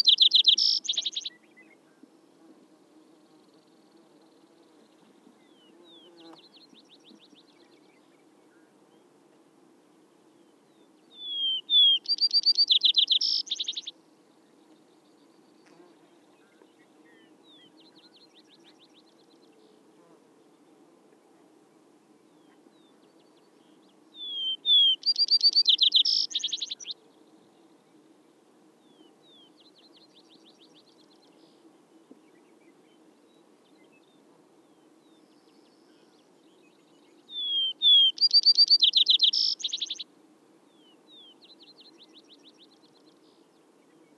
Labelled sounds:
Vesper Sparrow (Pooecetes gramineus)
- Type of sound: song